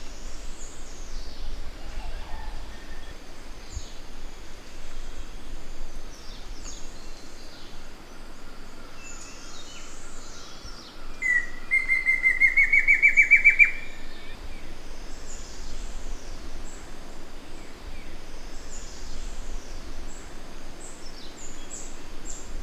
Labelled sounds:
Mayan Antthrush (Formicarius moniliger)
- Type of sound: song